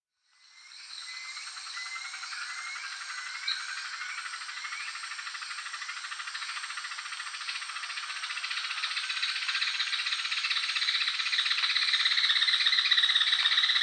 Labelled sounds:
Chestnut-winged Hookbill (Ancistrops strigilatus)
- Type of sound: song
- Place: Pantiacolla Lodge, Madre de Dios, Peru
- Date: 2009-07-28 16:00
- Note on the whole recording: ID certainty 100%. (Archiv. tape 546 side A track 28 seq. A)